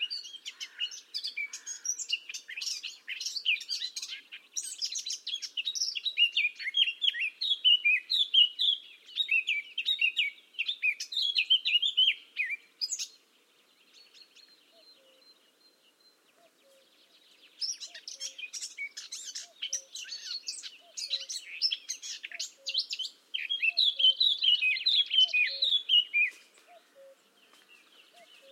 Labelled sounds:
Eurasian Blackcap (Sylvia atricapilla)
- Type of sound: song